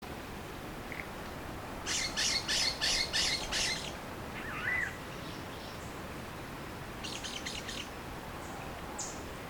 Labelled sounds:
Palmchat (Dulus dominicus)
- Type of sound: call
- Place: Puerto Plata, Dominican Republic
- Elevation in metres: 60
- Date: 2015-01-24 16:00